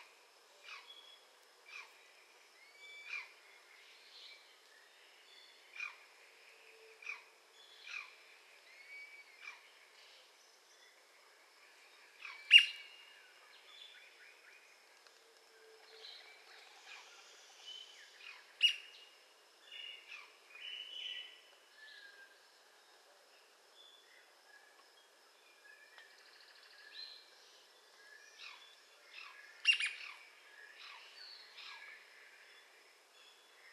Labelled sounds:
Squirrel Cuckoo (Piaya cayana)
- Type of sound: call